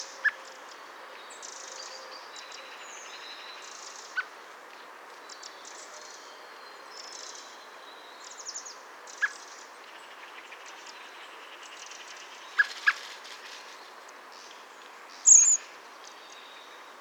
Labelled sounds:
Common Blackbird (Turdus merula)
- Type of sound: call, flight call
- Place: Gif-sur-Yvette, Essonne, Île-de-France, France
- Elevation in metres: 70
- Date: 2019-12-29 08:00